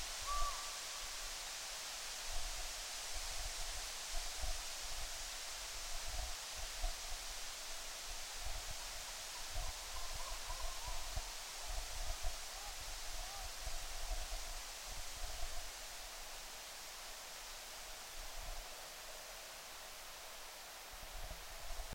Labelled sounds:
Collared Forest Falcon (Micrastur semitorquatus)
- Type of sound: song